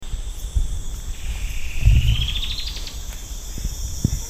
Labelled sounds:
Striped Woodcreeper (Xiphorhynchus obsoletus)
- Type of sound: song
- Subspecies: palliatus
- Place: Puerto Almendra, Loreto, Peru
- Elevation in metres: 0
- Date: 2006-10-10 10:00
- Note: 99% certain, bird not seen